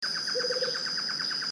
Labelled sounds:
Rufous-capped Motmot (Baryphthengus ruficapillus)
- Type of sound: call
- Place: Barra Bonita, São Paulo, Barra Bonita, São Paulo, Brazil
- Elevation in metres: 500
- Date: 2016-12-13 07:00
- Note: FCF1842 - Fonoteca Casa da Floresta